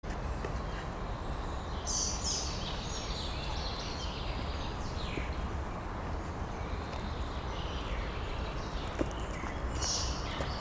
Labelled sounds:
Common Blackbird (Turdus merula)
- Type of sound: call
- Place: Botanicheskiy sad (near Cheboksary), Gorod Cheboksary, Chuvashia Republic, Russian Federation
- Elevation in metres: 180
- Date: 2019-05-31 10:00